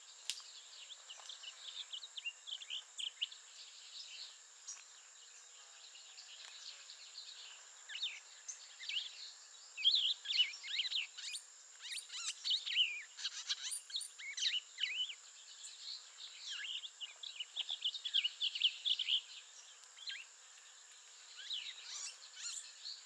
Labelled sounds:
Cassin's Vireo (Vireo cassinii)